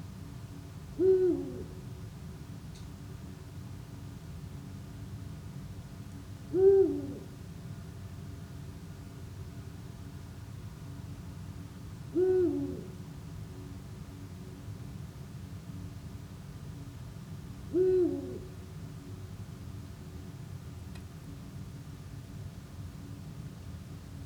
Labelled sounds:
Eurasian Eagle-Owl (Bubo bubo)